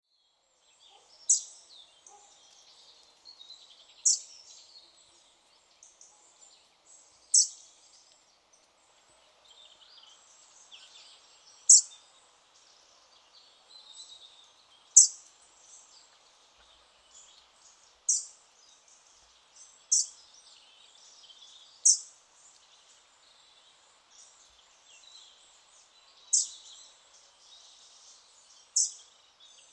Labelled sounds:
European Robin (Erithacus rubecula)
- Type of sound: call
- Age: adult
- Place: Sisalde, Ames, A Coruña, Galicia, Spain
- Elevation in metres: 30
- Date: 2022-10-09 10:30
- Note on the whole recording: Tsi call from a bird hidden between the branches of a willow